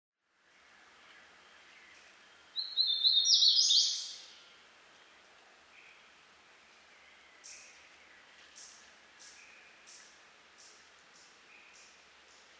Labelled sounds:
Hooded Warbler (Setophaga citrina)
- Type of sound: song
- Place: Warren Woods Nature Study Area (near Three Oaks), Berrien County, Michigan, United States
- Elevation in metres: 200
- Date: 2011-05-17 07:30